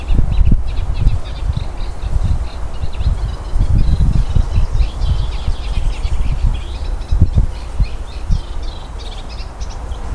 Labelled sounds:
Eurasian Reed Warbler (Acrocephalus scirpaceus)
- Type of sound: call
- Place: Roosendaal, Roosendaal, Noord-Brabant, Netherlands
- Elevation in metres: 10
- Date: 2022-05-18 11:00